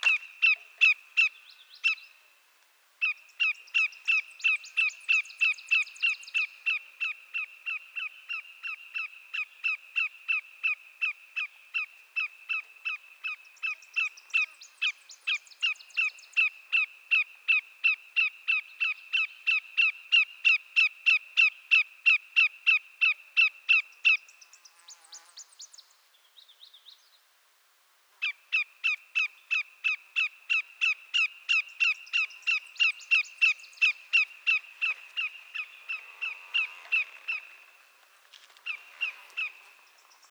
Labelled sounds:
Greater Yellowlegs (Tringa melanoleuca)
- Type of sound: call